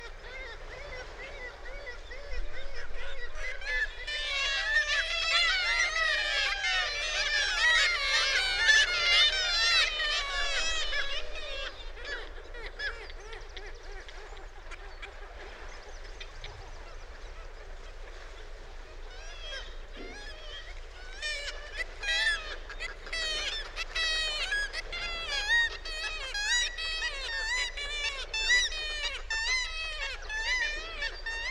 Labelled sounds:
Black-legged Kittiwake (Rissa tridactyla)
- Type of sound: call
- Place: Wicklow, County Wicklow, Ireland
- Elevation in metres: 0
- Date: 2022-05-02 3:14